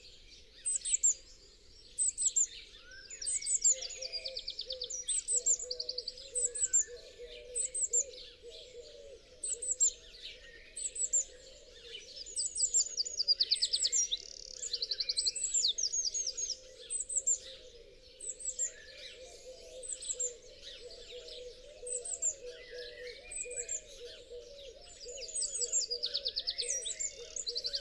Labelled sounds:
Eurasian Blue Tit (Cyanistes caeruleus)
- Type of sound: song